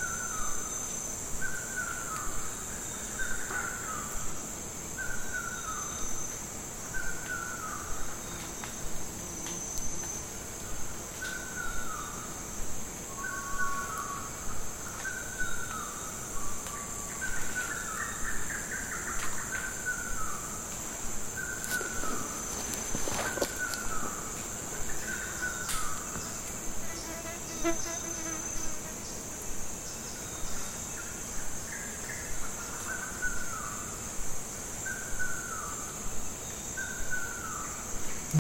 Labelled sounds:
Red-chested Cuckoo (Cuculus solitarius)